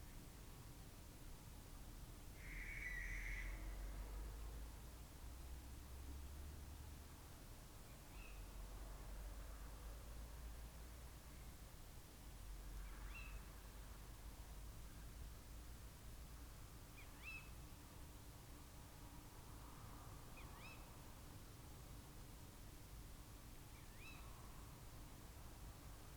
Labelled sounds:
Western Barn Owl (Tyto alba)
- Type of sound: call
- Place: Ryedale District (near Helperthorpe), North Yorkshire, England, United Kingdom
- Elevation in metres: 70
- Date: 2017-04-01 05:20